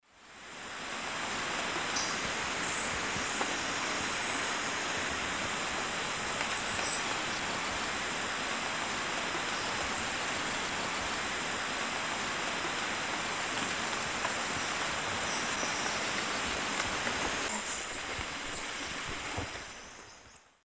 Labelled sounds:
Ecuadorian Piedtail (Phlogophilus hemileucurus)
- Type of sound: call
- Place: Napo: 3 km NW Guagua Sumaco, Ecuador
- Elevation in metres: 1260
- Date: 1999-05-16